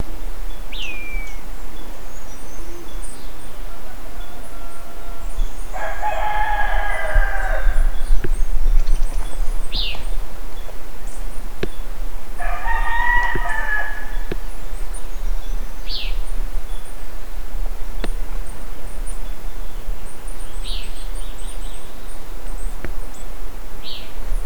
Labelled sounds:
Mountain Elaenia (Elaenia frantzii)
- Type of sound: call, song
- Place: Vereda Alfaro, San Mateo, Boyacá, Colombia
- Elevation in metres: 2400
- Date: 2019-07-06 6:33